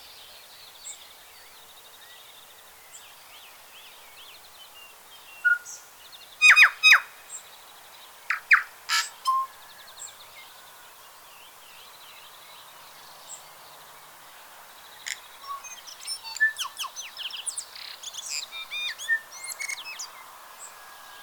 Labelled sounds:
Tui (Prosthemadera novaeseelandiae)
- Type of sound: song